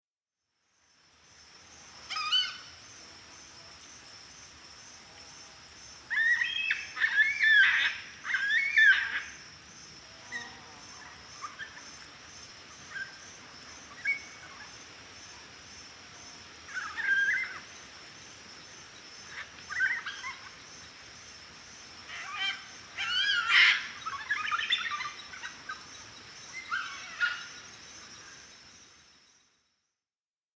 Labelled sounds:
Yellow-tailed Black Cockatoo (Zanda funerea)
- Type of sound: call
- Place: Bulli Tops, New South Wales, Australia
- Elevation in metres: 380
- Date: 2012-06-13 08:30